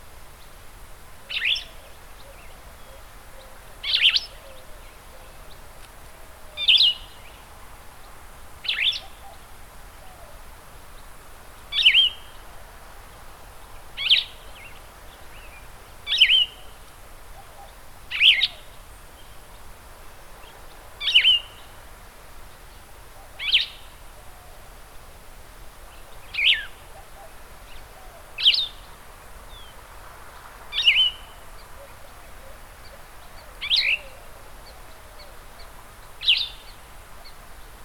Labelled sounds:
Cassin's Vireo (Vireo cassinii)
- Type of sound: song